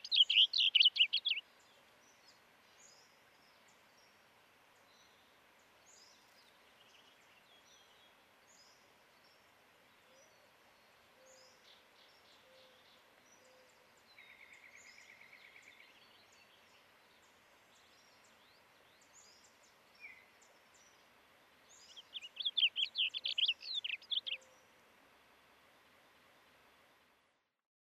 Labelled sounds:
Blue Grosbeak (Passerina caerulea)